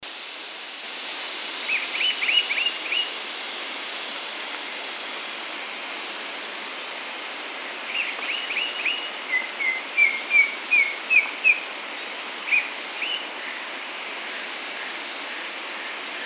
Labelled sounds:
Penan Bulbul (Alophoixus ruficrissus)
- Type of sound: song
- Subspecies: fowleri
- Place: Bakalalan to Mt Murud trail, Sarawak, Malaysia
- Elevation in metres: 920
- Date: 2014-04-12 11:21